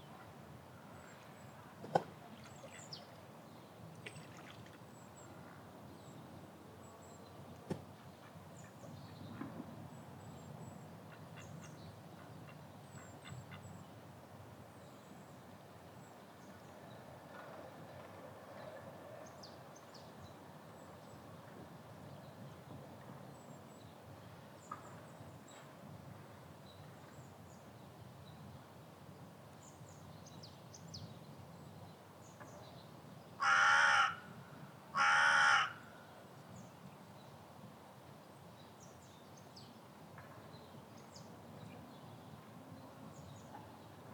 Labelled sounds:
Carrion Crow (Corvus corone)
- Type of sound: call